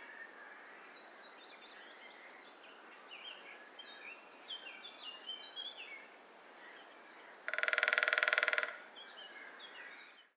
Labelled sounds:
Lesser Spotted Woodpecker (Dryobates minor)
- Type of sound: drumming